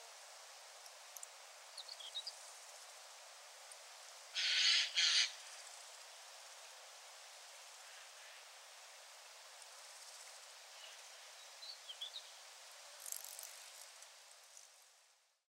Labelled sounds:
Eurasian Jay (Garrulus glandarius)
- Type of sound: call